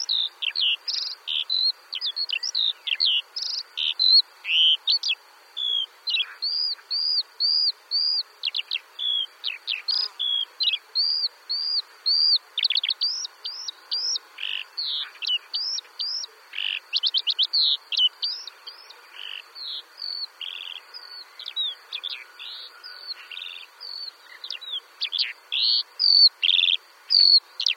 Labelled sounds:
Eurasian Skylark (Alauda arvensis)